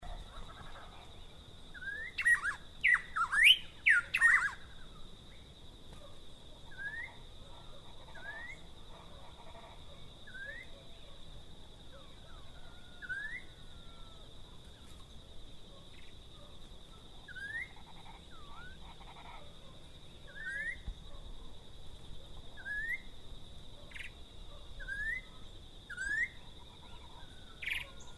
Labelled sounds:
Rosy Thrush-tanager (Rhodinocichla rosea)
- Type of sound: call, song
- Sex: female, male
- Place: Reserva Forestal Protectora (RFP) Cerro de Quininí, Tibacuy, Cundinamarca, Colombia
- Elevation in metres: 1700
- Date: 2014-01-11 08:00